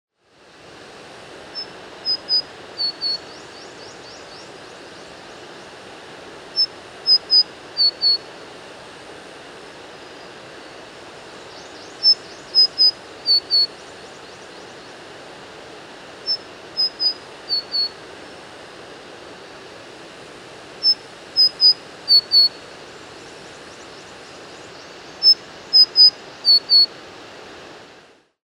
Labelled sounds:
Large-billed Leaf Warbler (Phylloscopus magnirostris)